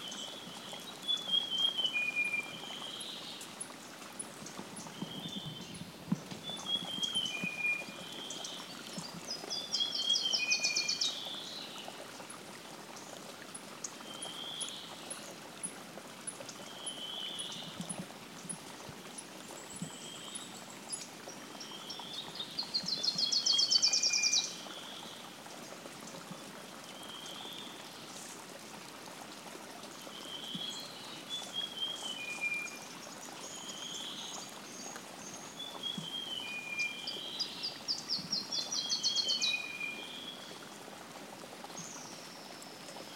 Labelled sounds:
Russet-crowned Warbler (Myiothlypis coronata)
- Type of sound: song